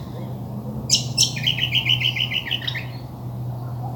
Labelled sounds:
Brown Honeyeater (Lichmera indistincta)
- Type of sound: song
- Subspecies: indistincta
- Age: adult
- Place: Charles Darwin University, Darwin Municipality, Northern Territory, Australia
- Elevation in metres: 10
- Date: 2021-04-16 08:16